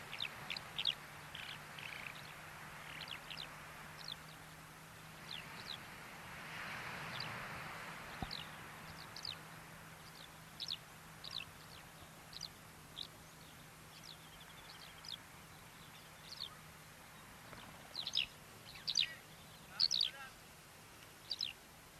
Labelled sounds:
Eurasian Skylark (Alauda arvensis)
- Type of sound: flight call
- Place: Réthoville, Manche, Normandie, France
- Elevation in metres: 0
- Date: 2018-10-21 17:30